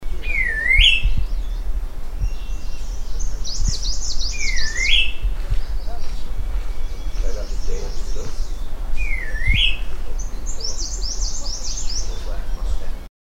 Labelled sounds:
Black-faced Laughingthrush (Trochalopteron affine)
- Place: Bhutan below Yongtongla, Bhutan
- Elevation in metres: 3000
- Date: 2010-01-05